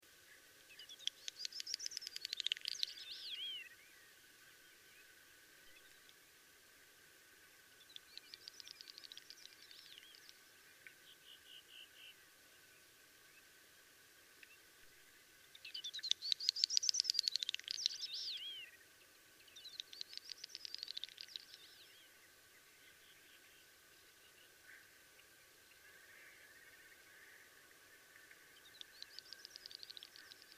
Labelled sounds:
Great Snipe (Gallinago media)
- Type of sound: song
- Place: Östen, Västergötland, Sweden
- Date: 2008-05-15
- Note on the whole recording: Original sound level